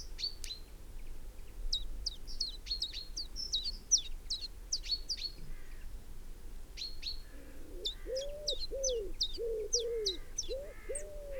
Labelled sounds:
Common Chiffchaff (Phylloscopus collybita)